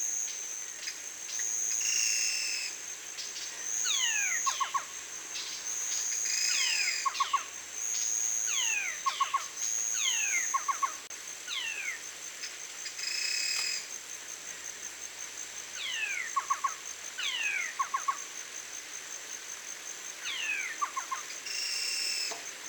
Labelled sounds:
Snethlage's Tody-Tyrant (Hemitriccus minor)